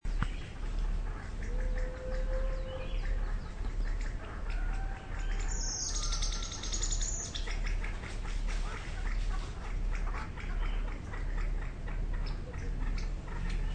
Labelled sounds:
Kalij Pheasant (Lophura leucomelanos)
- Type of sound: call
- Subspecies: hamiltonii
- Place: Sarahan, Shimla, Himachal Pradesh, India
- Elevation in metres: 2200
- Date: 2013-01-06 16:00